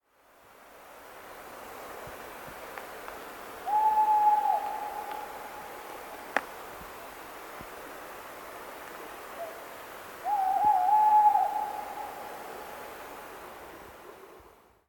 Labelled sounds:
Tawny Owl (Strix aluco)
- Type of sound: song
- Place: Hämeenkyrö, Tampere, Pirkanmaa, Finland
- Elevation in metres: 90
- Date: 2022-02-26 18:30